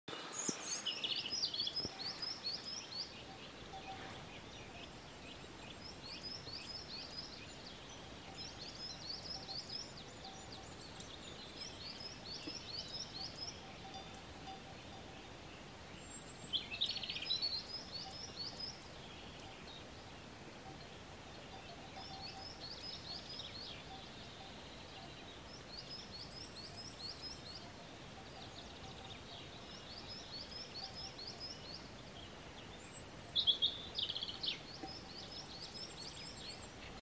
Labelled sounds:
European Robin (Erithacus rubecula)
- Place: Debabarrena (near Mendaro), Gipuzkoa, Euskadi, Spain
- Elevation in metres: 50
- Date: 2021-03-27 09:30
- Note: Bosque mixto